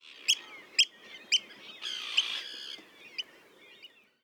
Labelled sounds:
Eurasian Oystercatcher (Haematopus ostralegus)
- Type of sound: alarm call, flight call
- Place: Skjelsviksjøen, Bindal Municipality, Nordland, Norway
- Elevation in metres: 0
- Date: 2021-06-03 19:00